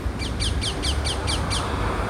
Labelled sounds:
Rose-ringed Parakeet (Psittacula krameri)
- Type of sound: alarm call, call
- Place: Anaga (near Santa Cruz de Tenerife), Santa Cruz de Tenerife, Canarias, Spain
- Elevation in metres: 70
- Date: 2022-06-26 17:00